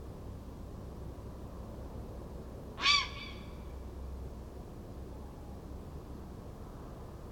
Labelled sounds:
Grey Heron (Ardea cinerea)
- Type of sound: nocturnal flight call
- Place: Arrondissement de Caen (near Feuguerolles-Bully), Calvados, Normandie, France
- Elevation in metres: 60
- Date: 2021-09-22 23:12